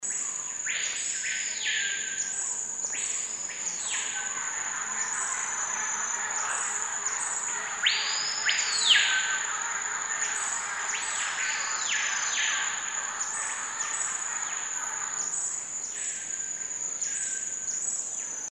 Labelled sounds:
Red-throated Caracara (Ibycter americanus)
- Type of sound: call
- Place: Almeirim/Pará, Brazil
- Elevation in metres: 80
- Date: 2011-07-19 07:00